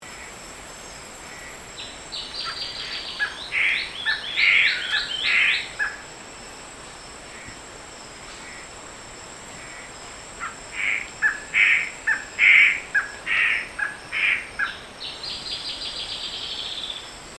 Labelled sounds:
Grey Antbird (Cercomacra cinerascens)
- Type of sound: song
- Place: Cristalino Jungle Lodge-Francisco Trail, Alta Floresta, State of Mato Grosso, Brazil
- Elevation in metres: 260
- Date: 2018-11-07 09:30